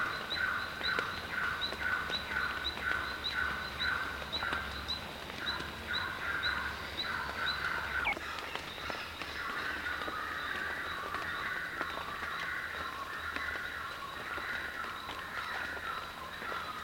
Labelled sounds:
Chestnut Wood Quail (Odontophorus hyperythrus)
- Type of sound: song